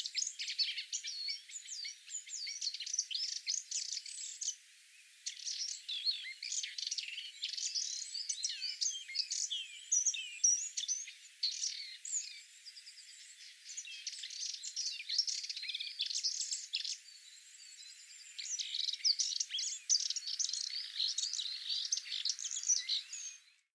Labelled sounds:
Moltoni's Warbler (Curruca subalpina)
- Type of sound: song